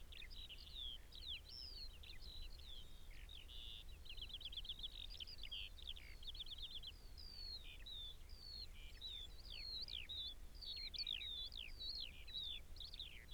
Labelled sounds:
Eurasian Skylark (Alauda arvensis)
- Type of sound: song